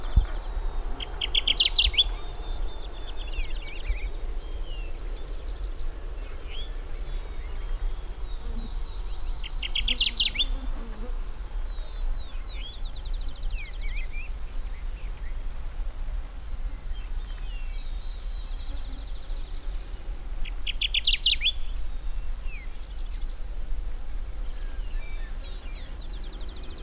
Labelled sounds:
Kirtland's Warbler (Setophaga kirtlandii)
- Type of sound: song
- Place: Michigan, Mack Lake, United States
- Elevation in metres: 300
- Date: 2008-06-27 11:00